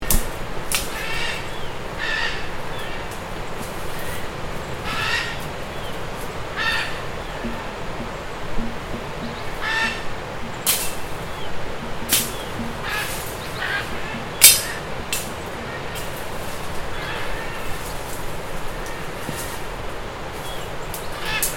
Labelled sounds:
Military Macaw (Ara militaris)
- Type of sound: song
- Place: Liborina, Antioquia, Colombia
- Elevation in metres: 440
- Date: 2017-06-20 11:30
- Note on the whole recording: same flock as XC419539, but 5 minutes later